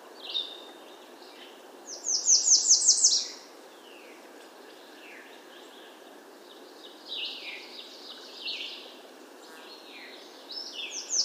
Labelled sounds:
American Redstart (Setophaga ruticilla)
- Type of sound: song